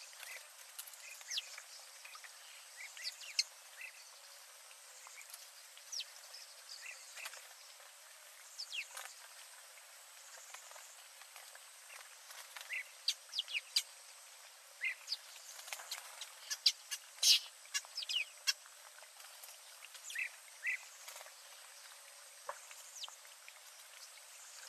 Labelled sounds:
Black-headed Weaver (Ploceus melanocephalus)